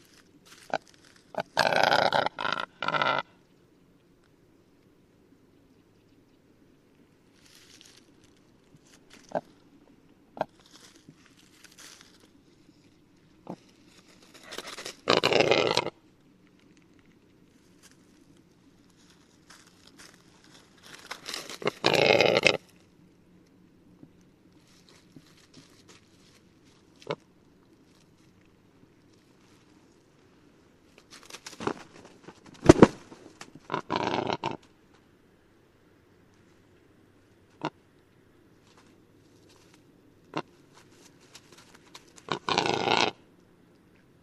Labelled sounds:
Western Capercaillie (Tetrao urogallus)
- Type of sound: Display